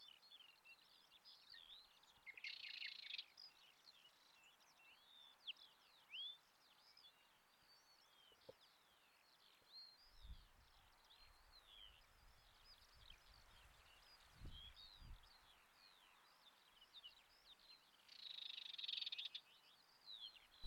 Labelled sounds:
Barred Warbler (Curruca nisoria)
- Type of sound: call
- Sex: male
- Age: adult
- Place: Karl X Gustafs mur, Kalmar län, Sweden
- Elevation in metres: 0
- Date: 2021-05-23 09:15
- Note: The bird seams a bit disturbed by me